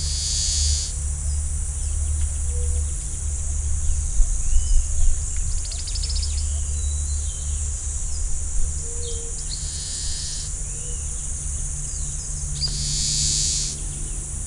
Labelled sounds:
Red-breasted Blackbird (Leistes militaris)
- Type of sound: song